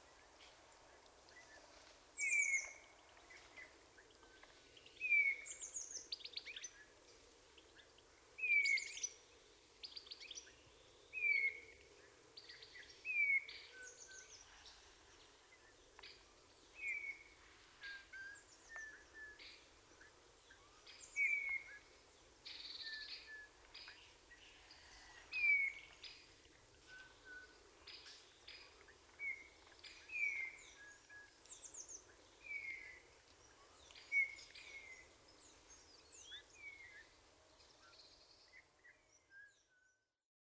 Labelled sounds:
Eurasian Bullfinch (Pyrrhula pyrrhula)
- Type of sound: song